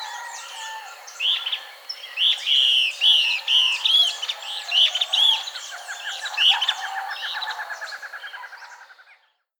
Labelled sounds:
Yellow-bellied Elaenia (Elaenia flavogaster)
- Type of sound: call, song
- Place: Mana Dulce, Cundinamarca, Colombia
- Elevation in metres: 380
- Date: 2020-03-06 06:30